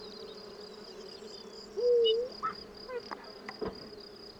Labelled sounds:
Black-headed Bunting (Emberiza melanocephala)
- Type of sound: aberrant, call, song
- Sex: male
- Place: Arrondissement de Forcalquier (near Brunet), Alpes-de-Haute-Provence, Provence-Alpes-Côte d'Azur, France
- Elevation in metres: 650
- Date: 2021-06-06 18:05
- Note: Double appel avec un cri classique suivi d'un cri très bas en fréquence : de 1khz à 1.4khz